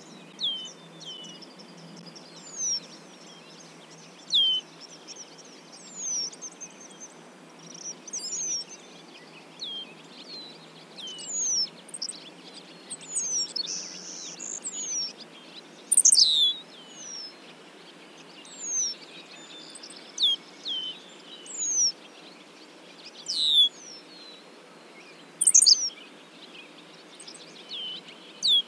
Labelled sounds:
Henslow's Sparrow (Centronyx henslowii)
- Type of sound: song